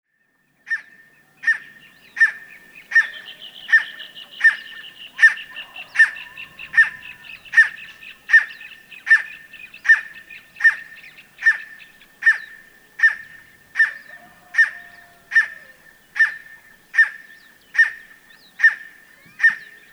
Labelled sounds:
Scarlet-throated Tanager (Compsothraupis loricata)
- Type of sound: chamado
- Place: Sítio Pau Preto, Potengi-CE, Ceará, Brazil
- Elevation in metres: 560
- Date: 2017-12-26 05:00